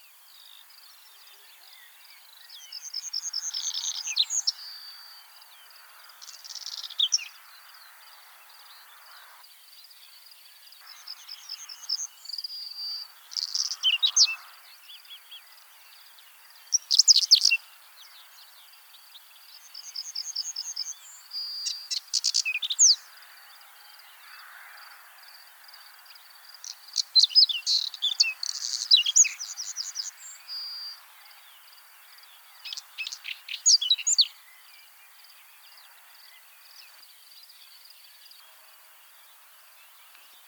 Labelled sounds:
Whinchat (Saxicola rubetra)